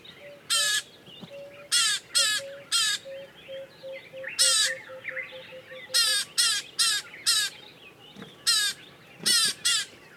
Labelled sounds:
Rattling Cisticola (Cisticola chiniana)
- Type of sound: call